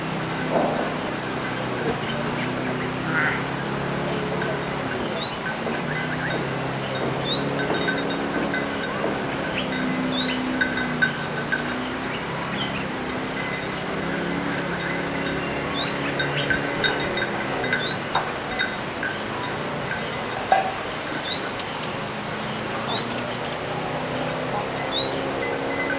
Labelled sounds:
Collared Sunbird (Hedydipna collaris)
- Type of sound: call
- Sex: female
- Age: adult
- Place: Acacia Camp, Ololaimutiek Village, Kenya
- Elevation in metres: 1900
- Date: 2023-06-09 15:00